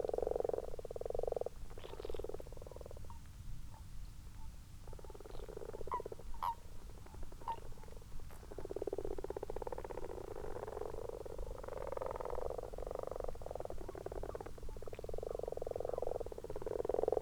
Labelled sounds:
Common Frog (Rana temporaria)
- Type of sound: advertisement call